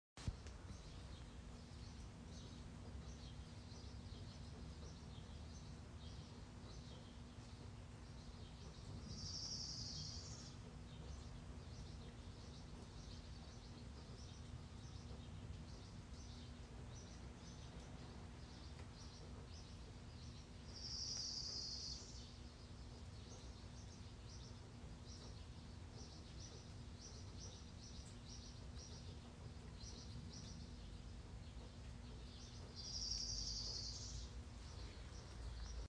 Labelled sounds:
Orange-crowned Warbler (Leiothlypis celata)
- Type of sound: song
- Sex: male
- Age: adult
- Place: Long Beach, California, United States
- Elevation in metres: 10
- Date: 2023-06-15 06:30